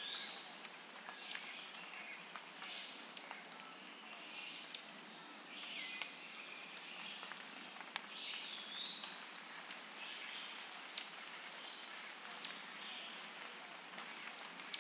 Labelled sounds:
Ovenbird (Seiurus aurocapilla)
- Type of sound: alarm call